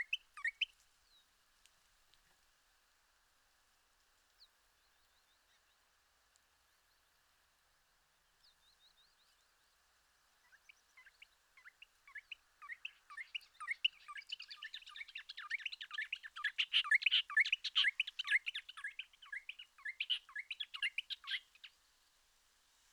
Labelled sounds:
Veracruz Wren (Campylorhynchus rufinucha)